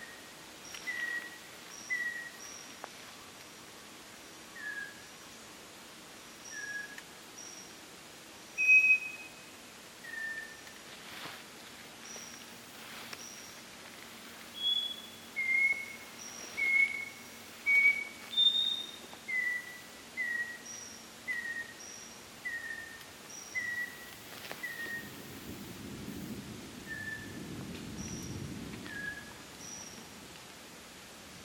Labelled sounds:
Southern Nightingale-Wren (Microcerculus marginatus)
- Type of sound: song